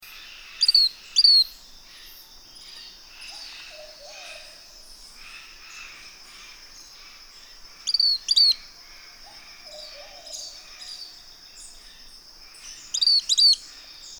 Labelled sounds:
Lemon-browed Flycatcher (Conopias cinchoneti)
- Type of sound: call
- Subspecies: cinchoneti
- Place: Wildsumaco, 5km NW Guagua Sumaco, Napo, Ecuador
- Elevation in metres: 1300
- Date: 2011-01-26 16:00